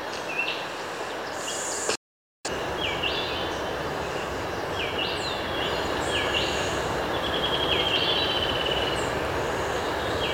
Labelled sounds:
Yellow-breasted Antwren (Herpsilochmus axillaris)
- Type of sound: song